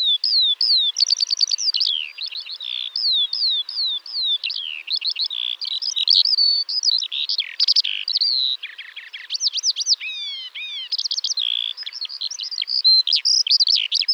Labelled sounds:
Eurasian Skylark (Alauda arvensis)
- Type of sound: song